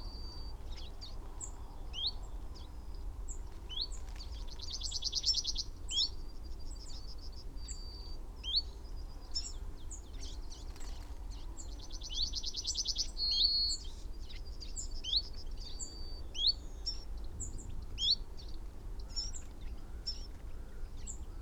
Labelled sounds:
Common Chiffchaff (Phylloscopus collybita)